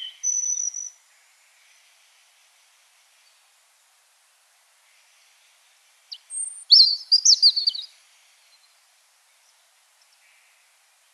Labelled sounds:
European Robin (Erithacus rubecula)
- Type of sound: song